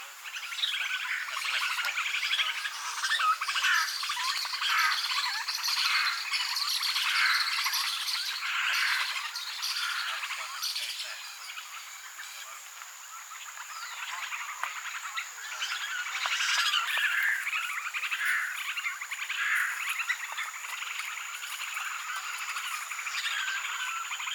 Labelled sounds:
Black Crake (Zapornia flavirostra)
- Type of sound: song
- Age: adult
- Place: Awasa, Sidama, Southern Nations, Nationalities, and People's Region, Ethiopia
- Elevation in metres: 1700
- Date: 2019-10-28 07:30
- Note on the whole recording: Calls from several individuals in the reeds along the lake's shore